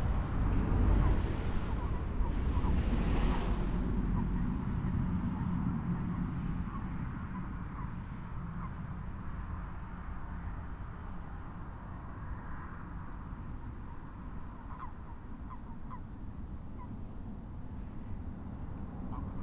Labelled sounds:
Common Toad (Bufo bufo)
- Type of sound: advertisement call